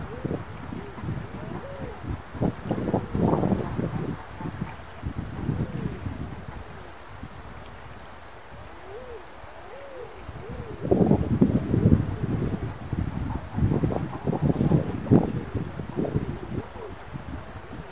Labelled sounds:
Common Eider (Somateria mollissima)
- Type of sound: call
- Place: Kolgrafarfjördur, Iceland
- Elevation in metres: 0
- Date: 2019-02-02 10:00